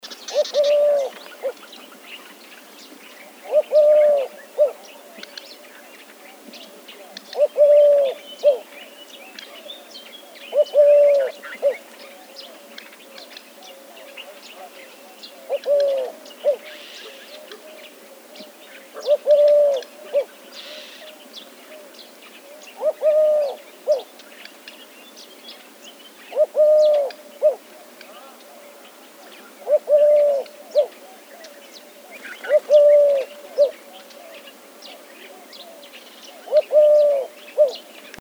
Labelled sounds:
Eurasian Collared Dove (Streptopelia decaocto)
- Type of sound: song
- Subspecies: decaocto
- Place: North of Siyana, Rajasthan, India
- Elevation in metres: 280
- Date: 2014-01-17 08:05